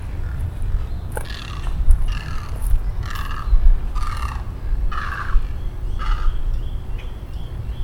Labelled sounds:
Great Egret (Ardea alba)
- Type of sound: song
- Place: Costa del Este, near Panama City, Panama
- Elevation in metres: 0
- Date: 2018-04-22 06:57
- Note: Egret flew upriver past me